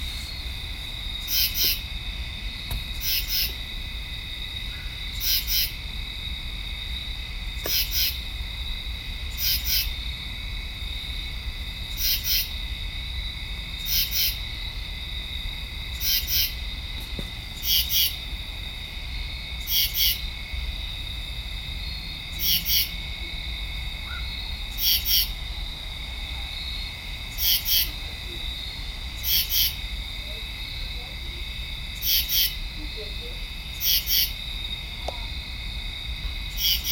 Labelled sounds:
Black-crowned Night Heron (Nycticorax nycticorax)
- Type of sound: flight call
- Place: Lake Massapoag, Sharon, Norfolk County, Massachusetts, United States
- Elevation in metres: 70
- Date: 2019-09-24 22:30
- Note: two calls. first pretty distant